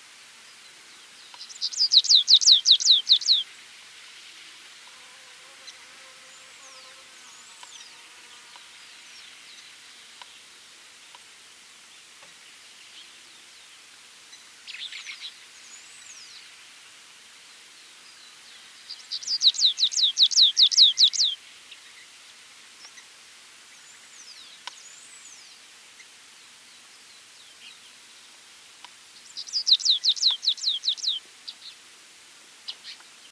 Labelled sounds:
Stripe-tailed Yellow Finch (Sicalis citrina)
- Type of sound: song